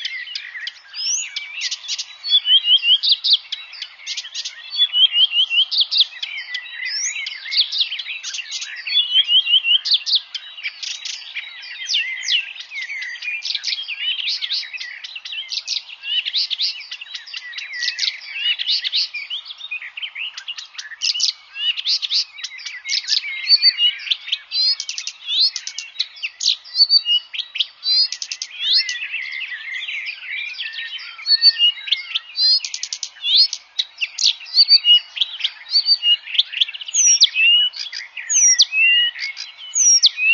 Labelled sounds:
Blyth's Reed Warbler (Acrocephalus dumetorum)